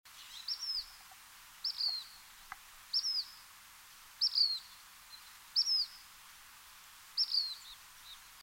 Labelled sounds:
Black Phoebe (Sayornis nigricans)
- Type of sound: song
- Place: Devereaux Slough, Santa Barbara County, California, United States
- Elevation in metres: 0
- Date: 2016-08-23 10:30